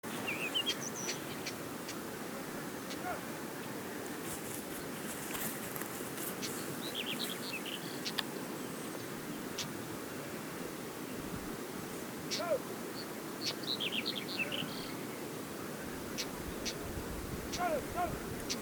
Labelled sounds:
Pied Wheatear (Oenanthe pleschanka)
- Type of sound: alarm call
- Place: Zhanakorgan District, Kyzylorda Province, Kazakhstan
- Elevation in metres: 360
- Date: 2014-05-03 07:30